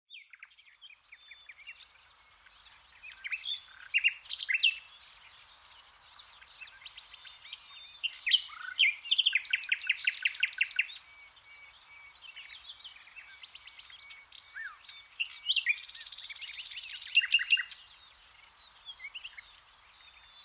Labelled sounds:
Common Nightingale (Luscinia megarhynchos)
- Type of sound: song
- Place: Arrondissement de Narbonne (near Saint-Nazaire-d'Aude), Aude, Occitanie, France
- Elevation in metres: 20
- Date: 2023-06-09 06:15